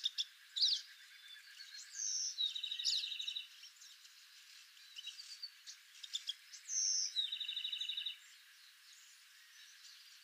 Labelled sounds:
Pine Siskin (Spinus pinus)